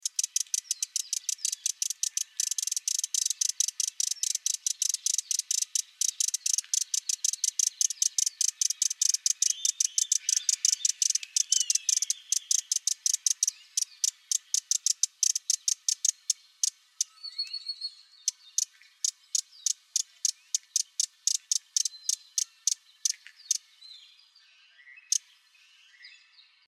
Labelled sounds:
Cinnamon Hummingbird (Amazilia rutila)
- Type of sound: call
- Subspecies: diluta
- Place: Parque Ecologico Metropolitano, Tepic, Nayarit, Mexico
- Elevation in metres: 900
- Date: 2019-04-25 06:43